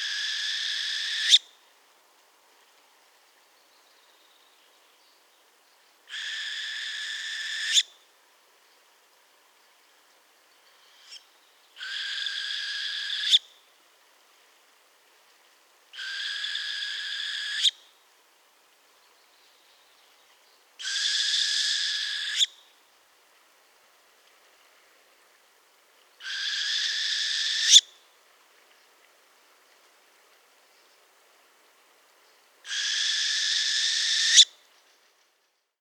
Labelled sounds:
Northern Hawk-Owl (Surnia ulula)
- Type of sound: alarm call